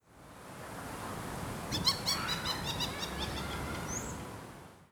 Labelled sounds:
Wattled Jacana (Jacana jacana)
- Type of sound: call
- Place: Jardin Botanico Santa Cruz, Bolivia
- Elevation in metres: 400
- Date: 2015-09-10 14:00